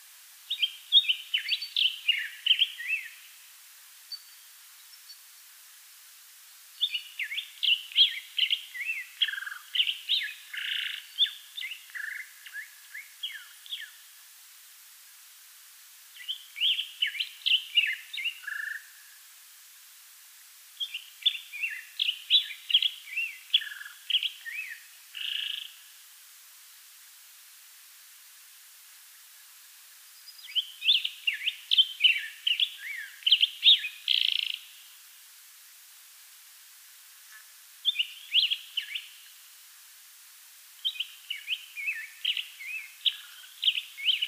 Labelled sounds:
Black-headed Grosbeak (Pheucticus melanocephalus)
- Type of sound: song